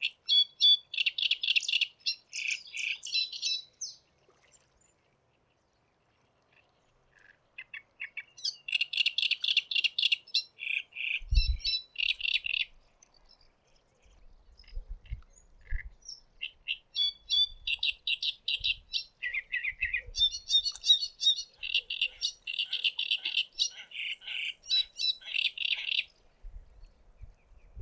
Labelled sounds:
Great Reed Warbler (Acrocephalus arundinaceus)
- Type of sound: song